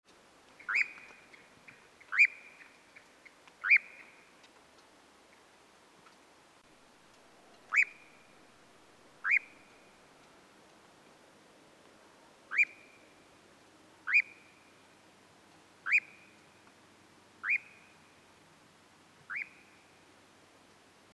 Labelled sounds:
European Nightjar (Caprimulgus europaeus)
- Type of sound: call
- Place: Klevaberget, Mölltorp, Västergötland, Sweden
- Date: 2011-04-07 23:36
- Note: Call of male. Female alarm in background